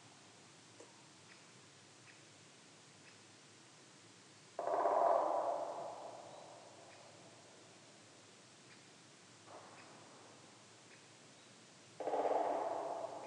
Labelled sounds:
Great Spotted Woodpecker (Dendrocopos major)
- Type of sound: drumming